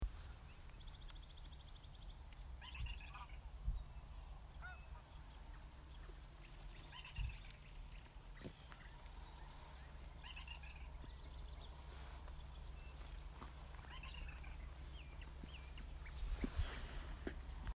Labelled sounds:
Little Crake (Zapornia parva)
- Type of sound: song
- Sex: female
- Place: Hammarlotten, Ekerö Municipality, Stockholms län, Sweden
- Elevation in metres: 0
- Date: 2020-05-18 23:15
- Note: Female song